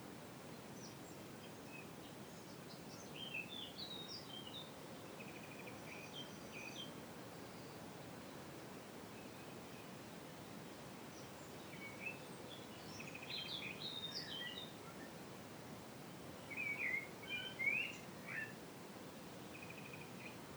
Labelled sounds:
Eurasian Blackcap (Sylvia atricapilla)